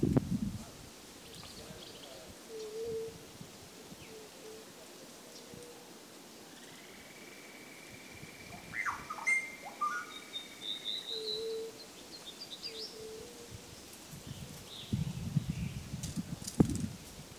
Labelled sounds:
White-tipped Dove (Leptotila verreauxi)
- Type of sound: song